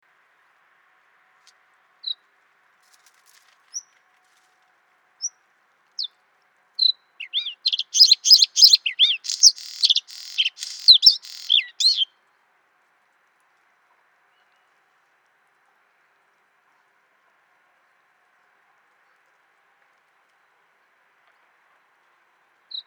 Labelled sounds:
Bluethroat (Luscinia svecica)
- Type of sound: song
- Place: Gentbrugse Meersen (north), Gent, Oost-Vlaanderen, Belgium
- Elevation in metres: 0
- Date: 2020-04-09